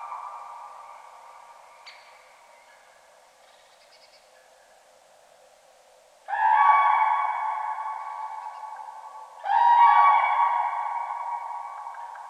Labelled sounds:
Common Crane (Grus grus)